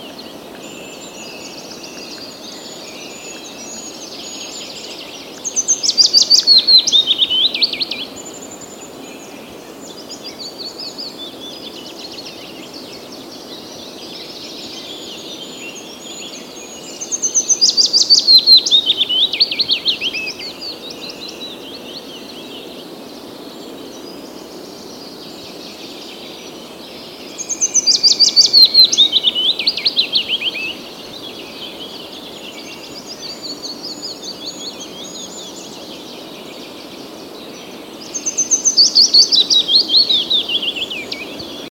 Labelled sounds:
Willow Warbler (Phylloscopus trochilus)
- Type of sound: song